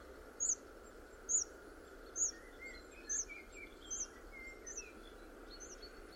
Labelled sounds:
Hawfinch (Coccothraustes coccothraustes)
- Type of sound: flight call
- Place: Hyères, Var, Provence-Alpes-Côte d'Azur, France
- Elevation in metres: 0
- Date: 2017-11-02 07:30